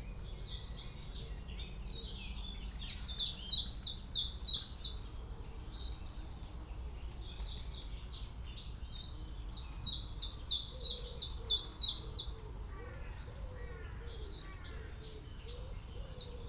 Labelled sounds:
Common Chiffchaff (Phylloscopus collybita)
- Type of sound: song